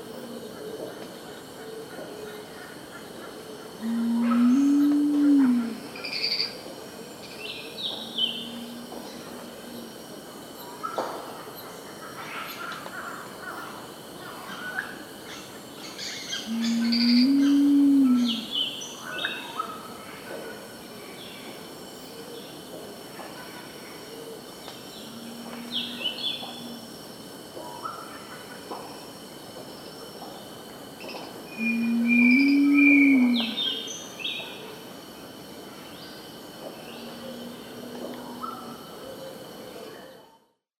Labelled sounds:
Red-knobbed Imperial Pigeon (Ducula rubricera)
- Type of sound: call